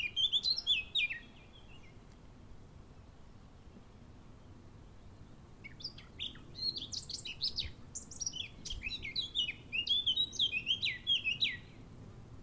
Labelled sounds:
Eurasian Blackcap (Sylvia atricapilla)
- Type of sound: song